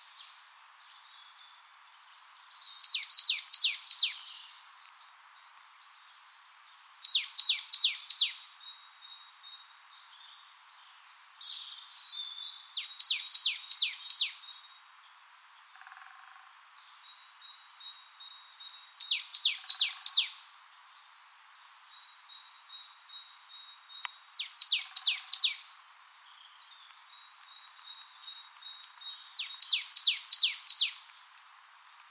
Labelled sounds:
Marsh Tit (Poecile palustris)
- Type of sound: song